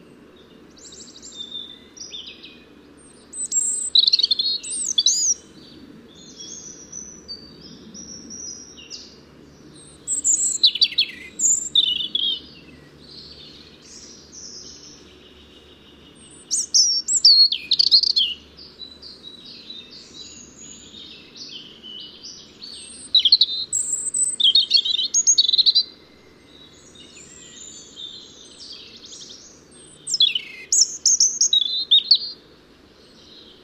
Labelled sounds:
European Robin (Erithacus rubecula)
- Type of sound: song